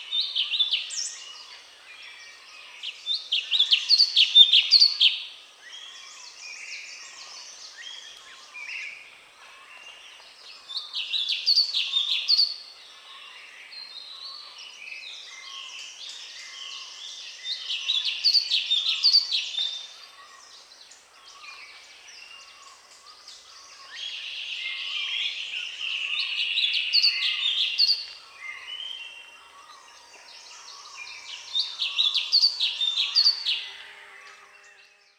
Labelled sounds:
Orange-bellied Leafbird (Chloropsis hardwickii)
- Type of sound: song